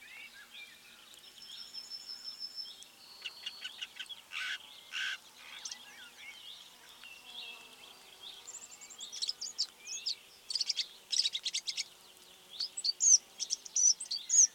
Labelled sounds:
Red-backed Shrike (Lanius collurio)